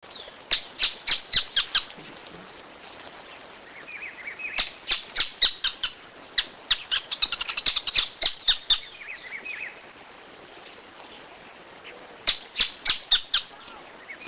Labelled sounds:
Canebrake Groundcreeper (Clibanornis dendrocolaptoides)
- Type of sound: song
- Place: Fazenda Cerro Azul, Rio Negrinho, Santa Catarina, Brazil
- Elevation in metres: 960
- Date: 2007-12-09 07:17